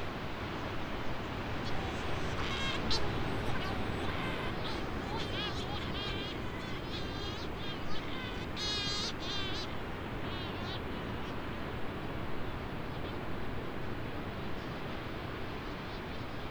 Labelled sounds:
Cory's Shearwater (Calonectris borealis)